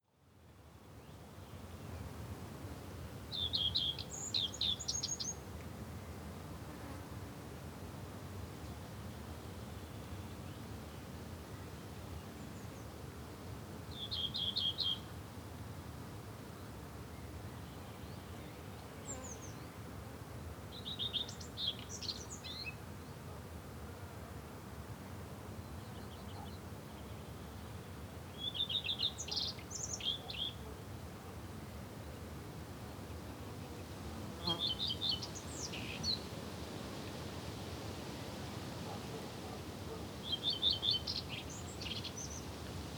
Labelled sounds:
Common Redstart (Phoenicurus phoenicurus)
- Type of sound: song
- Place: Enzkreis (near Mühlacker), Karlsruhe, Baden-Württemberg, Germany
- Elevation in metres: 360
- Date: 2018-04-27 15:30